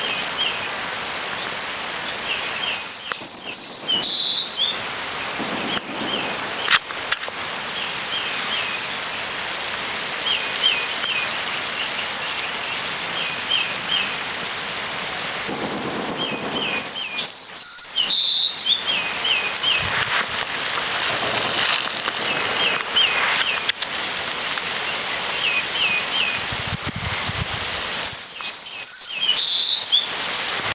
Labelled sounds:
Golden-cheeked Warbler (Setophaga chrysoparia)
- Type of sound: song
- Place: Forth Hood, Texas, United States
- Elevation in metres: 300
- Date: 2010-05-18 07:30